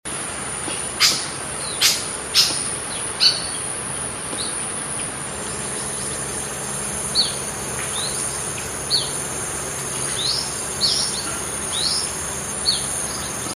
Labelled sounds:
Malaysian Pied Fantail (Rhipidura javanica)
- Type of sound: song
- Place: KSNP; Kuala Selangor, Selangor, Malaysia
- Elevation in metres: 10
- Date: 2015-12-10 04:30